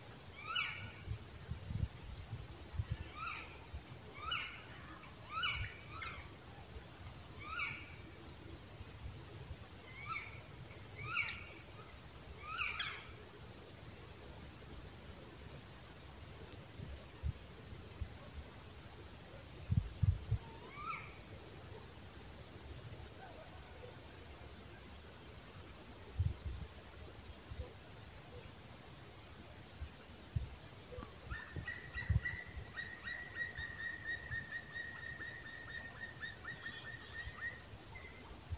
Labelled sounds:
Black Woodpecker (Dryocopus martius)